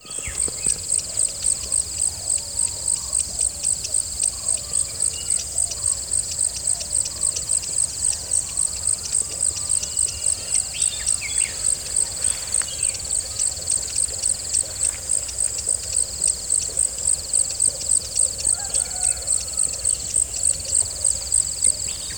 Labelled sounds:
Common Grasshopper Warbler (Locustella naevia)
- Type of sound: call
- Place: Manipal, India
- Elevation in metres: 100
- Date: 2016-12-23 18:00